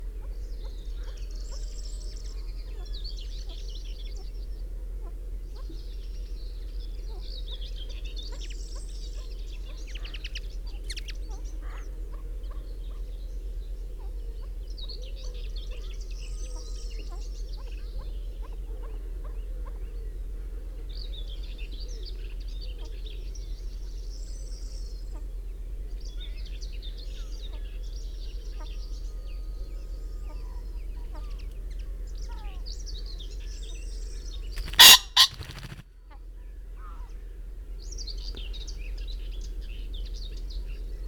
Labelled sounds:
Common Pheasant (Phasianus colchicus)
- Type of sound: call
- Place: Ryedale District (near Helperthorpe), North Yorkshire, England, United Kingdom
- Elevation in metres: 90
- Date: 2018-05-07 06:37